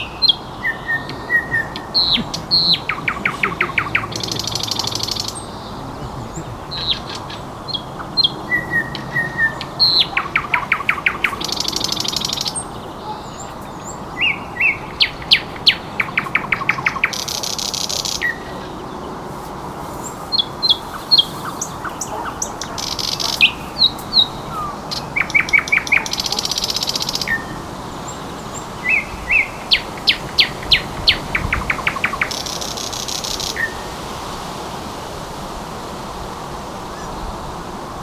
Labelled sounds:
Thrush Nightingale (Luscinia luscinia)
- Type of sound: song